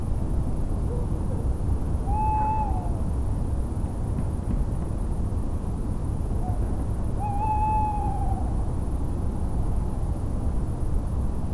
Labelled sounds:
Tawny Owl (Strix aluco)
- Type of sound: song
- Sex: male
- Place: Fléron, Liège, Wallonie, Belgium
- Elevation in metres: 200
- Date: 2023-09-29 21:56